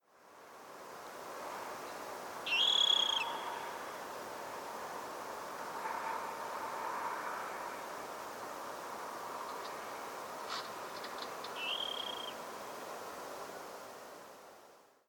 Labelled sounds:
Water Rail (Rallus aquaticus)
- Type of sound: nocturnal flight call
- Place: Tarnos, Landes, Nouvelle-Aquitaine, France
- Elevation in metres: 40
- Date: 2022-03-29 00:25